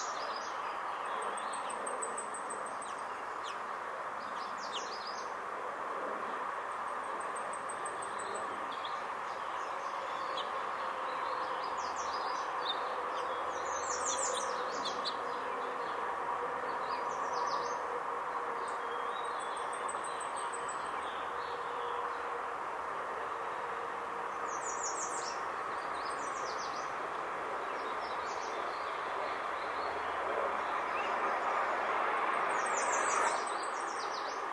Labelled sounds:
American Redstart (Setophaga ruticilla)